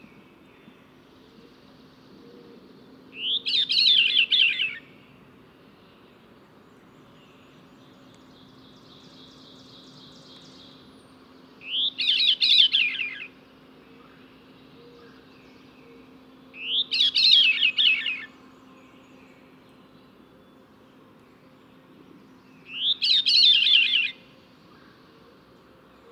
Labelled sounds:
Veery (Catharus fuscescens)
- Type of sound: song
- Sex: male
- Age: adult
- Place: Cow Path Lane, Hollis, Hillsborough County, New Hampshire, United States
- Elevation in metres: 90
- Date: 2021-05-17 05:40